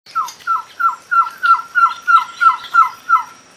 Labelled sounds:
Green-backed Trogon (Trogon viridis)
- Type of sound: song
- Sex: male
- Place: RPPN Estação Veracel, Porto Seguro, Bahia, Brazil
- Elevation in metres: 90
- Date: 2017-07-24 07:12